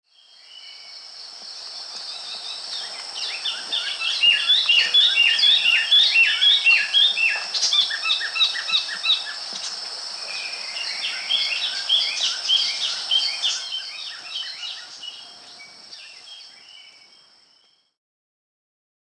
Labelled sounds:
Brown Tit-Babbler (Macronus striaticeps)
- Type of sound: song
- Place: Eagle Centre, Mindanao, Philippines